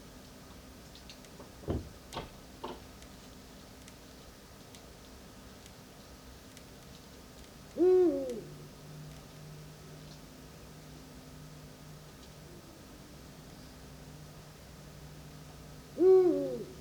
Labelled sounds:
Eurasian Eagle-Owl (Bubo bubo)
- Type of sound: song